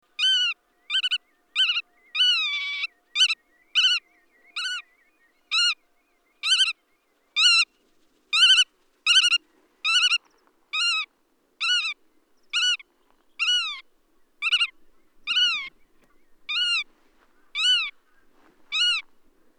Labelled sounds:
Black-tailed Godwit (Limosa limosa)
- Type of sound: alarm call, flight call
- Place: East, Iceland
- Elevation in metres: 0
- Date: 1996-06-22